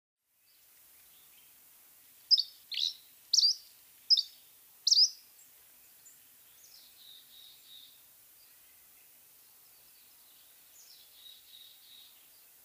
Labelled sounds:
American Dusky Flycatcher (Empidonax oberholseri)
- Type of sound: song
- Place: Chapman Saddle Rd, Sierra County, California, United States
- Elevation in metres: 1700
- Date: 2022-05-20 06:04